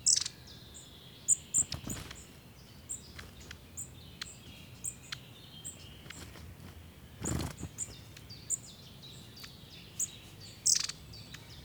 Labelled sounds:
Long-tailed Tit (Aegithalos caudatus)